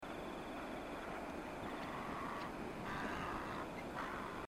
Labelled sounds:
White-faced Heron (Egretta novaehollandiae)
- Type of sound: call
- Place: Port Fairy, Victoria, Australia
- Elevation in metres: 10
- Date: 2016-04-03 18:15
- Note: A bird taking off from the bank of a river as night falls